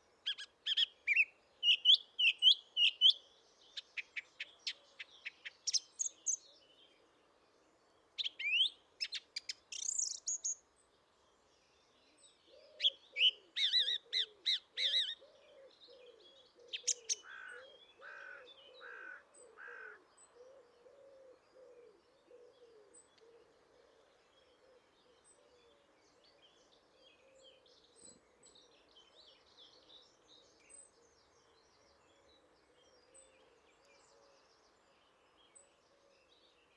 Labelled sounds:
Song Thrush (Turdus philomelos)